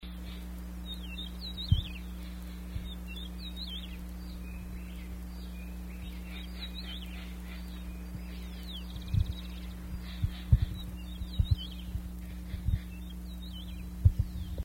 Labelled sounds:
Eastern Meadowlark (Sturnella magna)
- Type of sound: song
- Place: Soata (Reserva de Aves para Amazilia castaneiventris y Macroagelaius), Colombia
- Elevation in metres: 2800
- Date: 2005-12-20 09:10